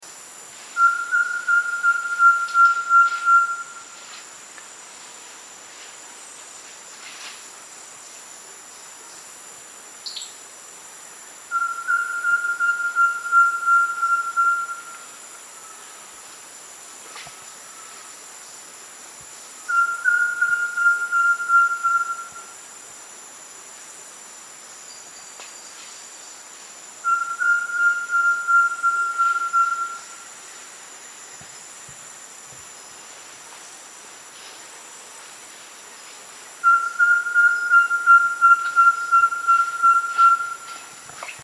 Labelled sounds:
Central American Pygmy Owl (Glaucidium griseiceps)
- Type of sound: song
- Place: Cerro Pirre (lower), Panama
- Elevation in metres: 90
- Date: 2016-12-15